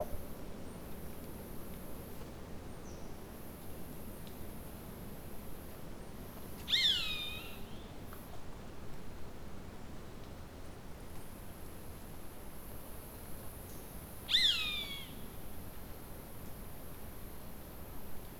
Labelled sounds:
Roadside Hawk (Rupornis magnirostris)
- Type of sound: song
- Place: Reserva San Rafael, Vereda La Aguadita, Fusafasugá, Cundinamarca, Colombia
- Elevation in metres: 2000
- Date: 2015-05-09 10:43
- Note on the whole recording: One bird singing in secondary forest. Distance: 30 m to mic. ID accurancy: 90%. Habitat: Secondary montane forest. Code: 150509_2380. TASCAM DR 100 MKII with internal mic